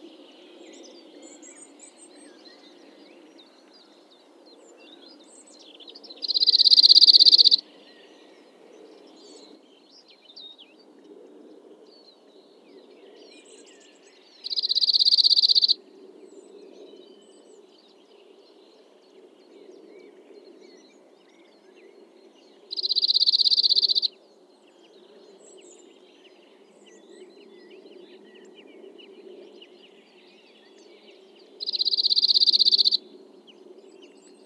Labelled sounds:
Cirl Bunting (Emberiza cirlus)